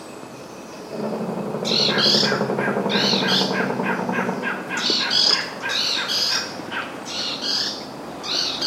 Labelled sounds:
Rufous-breasted Wren (Pheugopedius rutilus)
- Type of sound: alarm call
- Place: Fortuna Forest Reserve, Chiriquí, Panama
- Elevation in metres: 1400
- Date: 2012-08-22
- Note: The chaw-chaw-chaw in the background